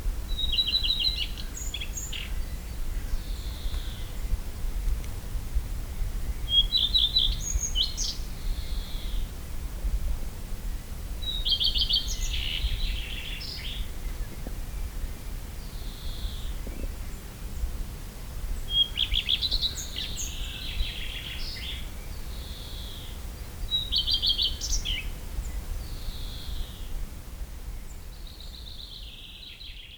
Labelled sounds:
Common Redstart (Phoenicurus phoenicurus)
- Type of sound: song